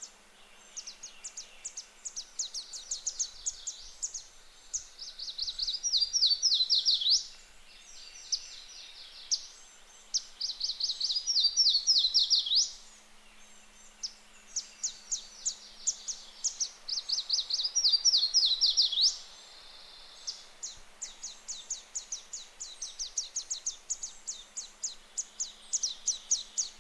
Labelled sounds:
Yellow-throated Warbler (Setophaga dominica)